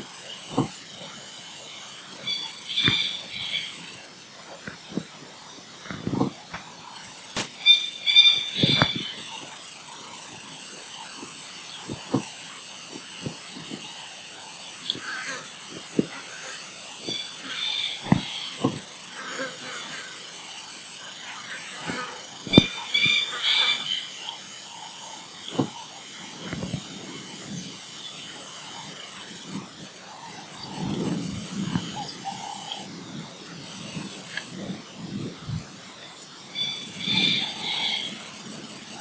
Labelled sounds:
Coqui Francolin (Campocolinus coqui)
- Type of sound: call